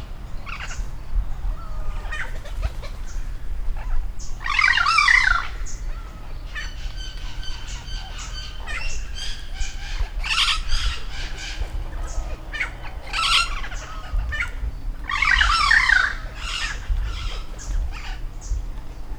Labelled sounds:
Cuban Crow (Corvus nasicus)
- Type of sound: call